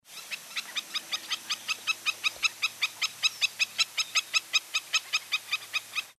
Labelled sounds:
Black-necked Stilt (Himantopus mexicanus)
- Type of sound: call
- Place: Laguna de Tisma, Nicaragua
- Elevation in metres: 0